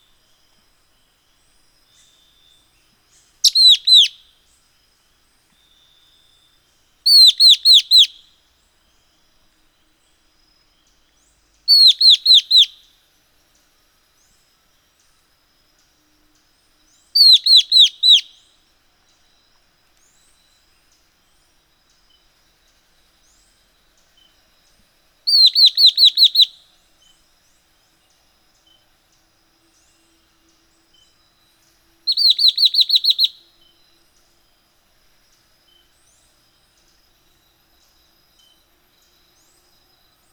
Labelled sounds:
Spot-winged Antbird (Myrmelastes leucostigma)
- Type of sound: call